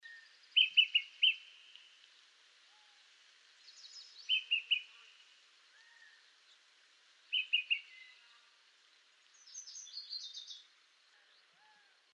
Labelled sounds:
Olive-sided Flycatcher (Contopus cooperi)
- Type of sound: call
- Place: San Bernardino National Wildlife Refuge, Cochise County, Arizona, United States
- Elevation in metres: 1100
- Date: 2015-05-17 10:02
- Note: calls of a migrant